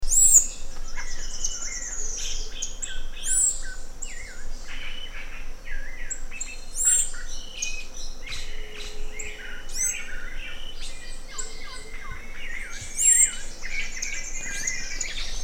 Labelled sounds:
Yellow-winged Tanager (Thraupis abbas)
- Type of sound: call
- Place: Reserva de la Biosfera Selva el Ocote, Chiapas, Mexico
- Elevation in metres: 950
- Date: 2015-03-22 09:29